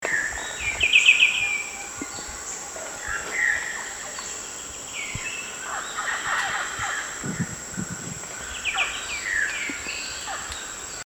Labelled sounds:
Black-capped Becard (Pachyramphus marginatus)
- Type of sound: call
- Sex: male
- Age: adult
- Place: Reserva Biologica do Gurupi, Brazil
- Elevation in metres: 190
- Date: 2019-12-03 07:00